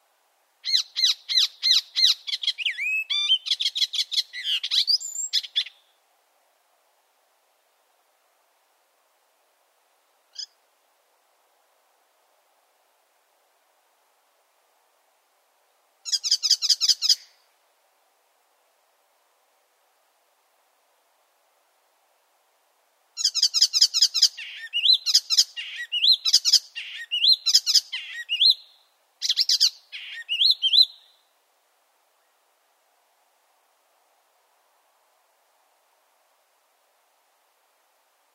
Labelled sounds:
Icterine Warbler (Hippolais icterina)
- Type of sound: song